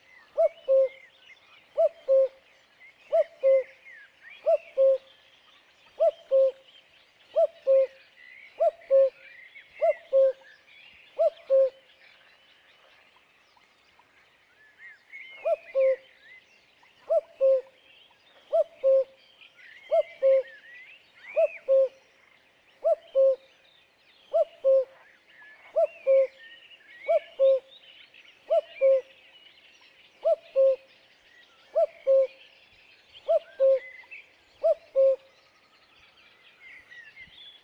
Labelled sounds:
Common Cuckoo (Cuculus canorus)
- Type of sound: song
- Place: Condé-sur-l'Escaut, Nord, Nord-Pas-de-Calais Picardie, France
- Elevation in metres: 10
- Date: 2016-05-24 05:30